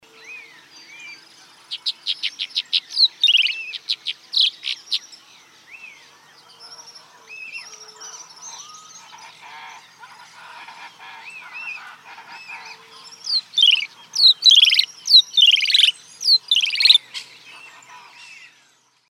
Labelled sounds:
Brown-chested Martin (Progne tapera)
- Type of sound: song
- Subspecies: fusca
- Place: Brazil Fazenda Santa Tereza, Rio Pixaim, Mato Grosso, Brazil
- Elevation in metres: 110
- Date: 2000-09-19 06:09